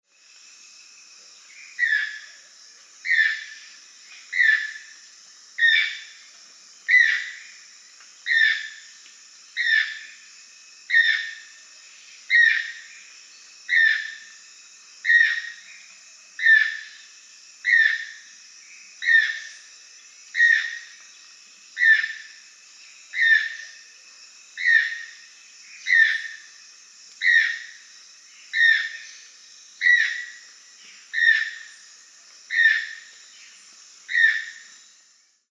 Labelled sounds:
Channel-billed Toucan (Ramphastos vitellinus)
- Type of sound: song
- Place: ARCC, Madre de Dios, Peru
- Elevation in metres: 240
- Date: 2013-02-28 06:11